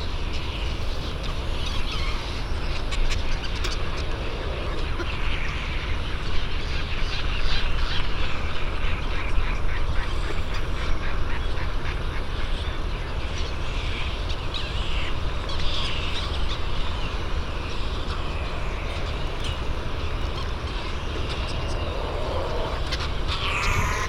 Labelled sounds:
Bonin Petrel (Pterodroma hypoleuca)